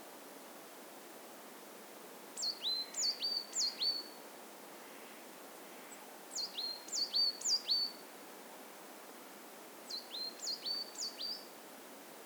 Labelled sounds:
Coal Tit (Periparus ater)
- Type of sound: song